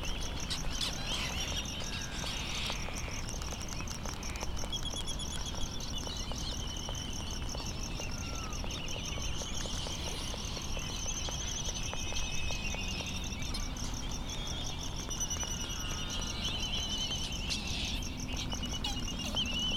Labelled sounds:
Laysan Albatross (Phoebastria immutabilis)